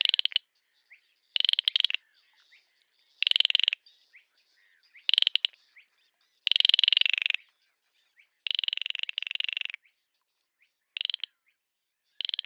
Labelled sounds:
Baillon's Crake (Zapornia pusilla)
- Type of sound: song